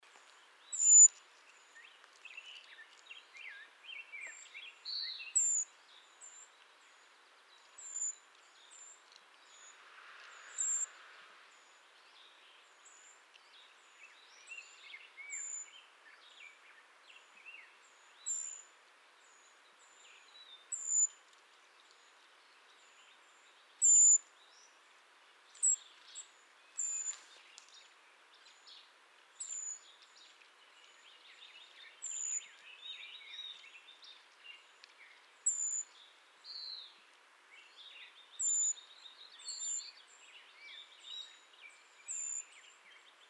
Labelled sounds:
Brown Creeper (Certhia americana)
- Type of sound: call
- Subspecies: albescens
- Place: Cave Creek Canyon, Middle Fork, Chiricahua Mountains, Cochise County, Arizona, United States
- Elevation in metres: 1600
- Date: 2015-05-29 05:56
- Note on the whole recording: calls from family group of albescens, about four birds, the young well fledged